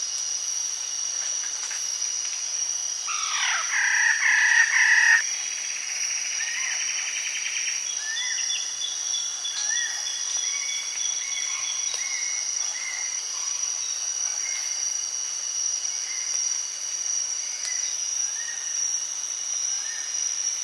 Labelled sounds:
Standardwing (Semioptera wallacii)
- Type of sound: call, song
- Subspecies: halmaherae
- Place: Weda, Central Halmahera, North Maluku, Indonesia
- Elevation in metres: 200
- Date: 2013-09-16 06:00
- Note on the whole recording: A long recording of several males attending a lek with five females